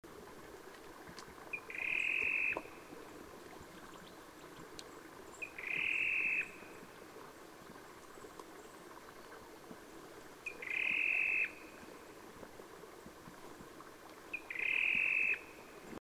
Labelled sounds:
Panao Antpitta (Grallaria oneilli)
- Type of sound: song
- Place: Santa Barbara, Sector San Martin, PN Yanachaga-Chemillen, Pasco, Peru
- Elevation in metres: 3450
- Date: 2010-08-21 7:00
- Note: Recording reffered to in description of taxon/species: Isler et al., "Taxonomic evaluation of the Grallaria rufula (Rufous Antpitta) complex (Aves: Passeriformes: Grallariidae) distinguishes sixteen species", Zootaxa 4817 (1), 2020 Recorded on a CORBIDI expedition